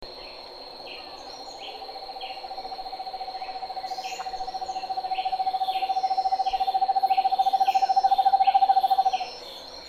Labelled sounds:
Black-capped Screech Owl (Megascops atricapilla)
- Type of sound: song
- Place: Anhembi, São Paulo, Brazil
- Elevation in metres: 460
- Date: 2016-12-20 04:30
- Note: FCF01869 - Fonoteca Casa da Floresta